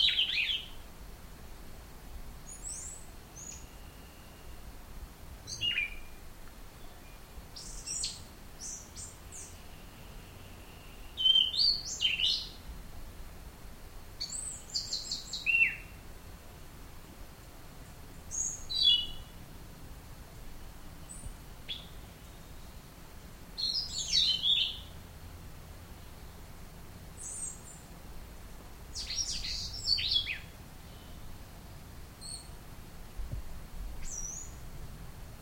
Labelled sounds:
Andean Solitaire (Myadestes ralloides)
- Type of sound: song
- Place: La Playa de Belen, ANUC Los Estoraques, Sector Piritama, Norte de Santander, Colombia
- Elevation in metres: 1650
- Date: 2005-06-26 17:16
- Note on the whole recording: El mismo individuo que XC12237, al final del corte llega un segundo individuo, de pronto atraido por el anterior